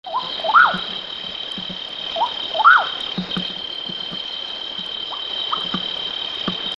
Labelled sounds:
Pauraque (Nyctidromus albicollis)
- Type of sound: call
- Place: Bairro do Jaceguava, São Paulo, SP, Brazil
- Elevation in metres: 755
- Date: 2008-10-27 19:50